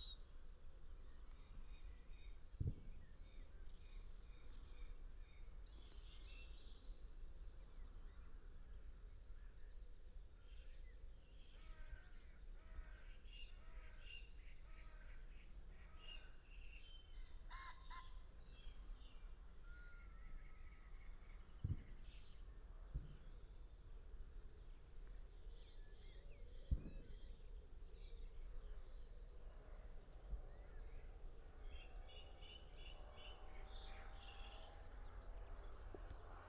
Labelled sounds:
European Robin (Erithacus rubecula)
- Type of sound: song